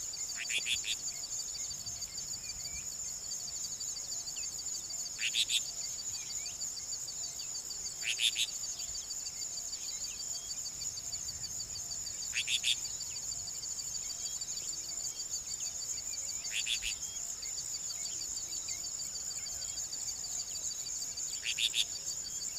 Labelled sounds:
Yellow-billed Shrike (Corvinella corvina)
- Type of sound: call
- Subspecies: corvina
- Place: Ainguel, Préfecture de Pita, Mamou, Guinea
- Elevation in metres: 1000
- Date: 2022-05-26 09:30